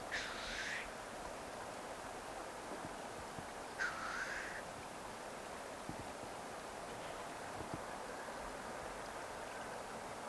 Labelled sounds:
Black Grouse (Lyrurus tetrix)
- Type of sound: call, song
- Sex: male
- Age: adult
- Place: Llandegla, Denbighshire, Wales, United Kingdom
- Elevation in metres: 420
- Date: 2018-03-25 06:00
- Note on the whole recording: Recording of beginning of lek. The first blackcock arrived not long before the start of recording. The wings of further birds arriving can be heard at various points including 0:26 and 3:00. Exact location not shown (it is tagged as the RSPB hide). 300Hz low cut filter accidently left on in the recorder. Edited out a noisy recording level change at 0:40. Whole recording amplified by 9dB in Audacity. Recorded with Olympus LS12 and Sennheiser ME66 on a perfectly clear morning. The lek was attended by 19 Blackcock. Grey hens were neither seen nor heard